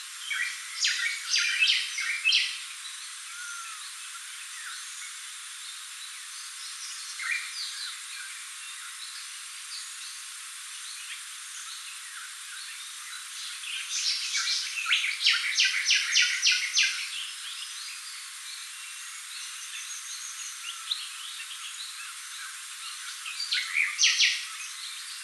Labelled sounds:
Common Square-tailed Drongo (Dicrurus ludwigii)
- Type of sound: call
- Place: Nyumbanitu, Udzungwa Mts, Iringa Region, Tanzania
- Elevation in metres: 1660
- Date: 2002-12-07